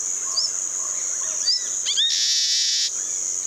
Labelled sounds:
Red-breasted Blackbird (Leistes militaris)
- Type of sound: song
- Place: Matiti, French Guiana
- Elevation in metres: 30
- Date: 2023-02-18 08:00